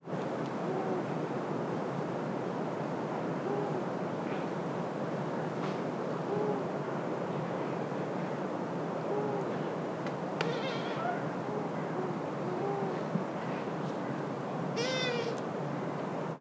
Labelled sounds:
Long-eared Owl (Asio otus)
- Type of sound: song
- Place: Kreisfreie Stadt Frankfurt am Main (near Frankfurt am Main), Darmstadt, Hessen, Germany
- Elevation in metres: 120
- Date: 2022-02-23 19:30